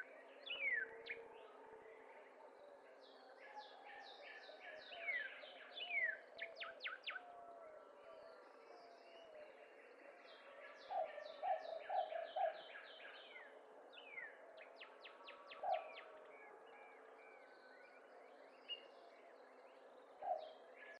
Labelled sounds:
Russet-crowned Motmot (Momotus mexicanus)